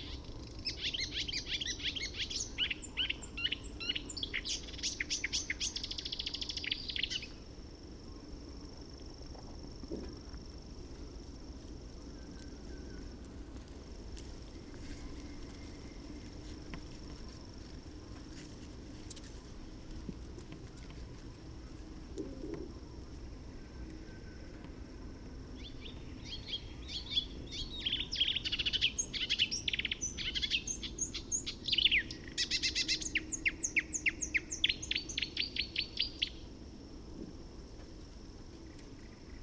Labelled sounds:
Marsh Warbler (Acrocephalus palustris)
- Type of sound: song